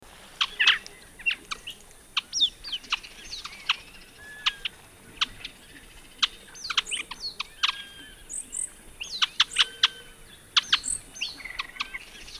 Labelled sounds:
Banded Quail (Philortyx fasciatus)
- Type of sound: call
- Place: Paso del Zarco Road, Colima, Mexico
- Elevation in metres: 480
- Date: 2015-05-30 19:10
- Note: various calls from some of the same covey as in XC255913